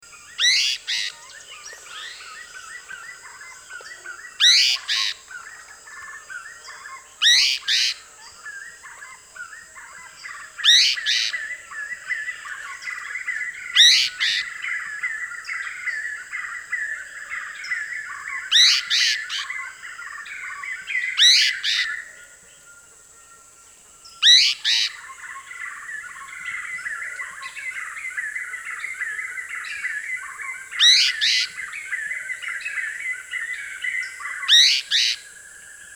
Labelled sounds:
Lesser Kiskadee (Philohydor lictor)
- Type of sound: call
- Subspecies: lictor
- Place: Yasuní Research Station, Parque Nacional Yasuní, Orellana, Ecuador
- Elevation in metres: 250
- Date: 2010-08-18 15:30